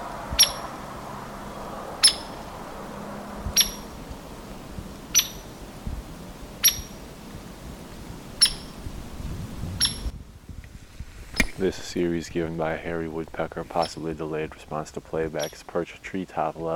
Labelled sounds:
Hairy Woodpecker (Leuconotopicus villosus)
- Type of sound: call